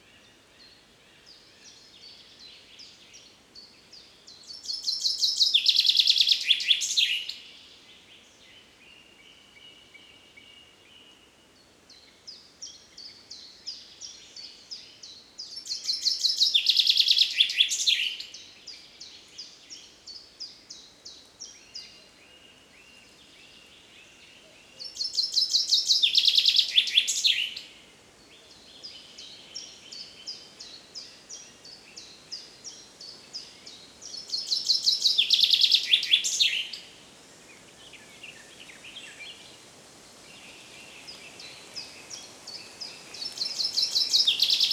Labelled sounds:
Common Chaffinch (Fringilla coelebs)
- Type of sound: song